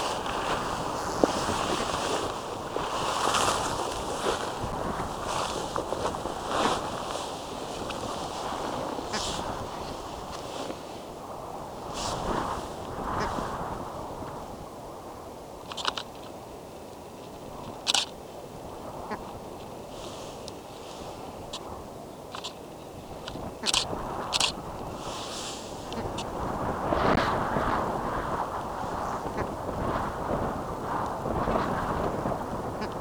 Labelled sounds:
Great Skua (Stercorarius skua)